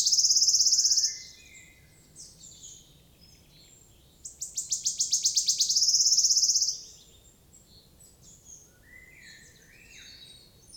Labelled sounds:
Wood Warbler (Phylloscopus sibilatrix)
- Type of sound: song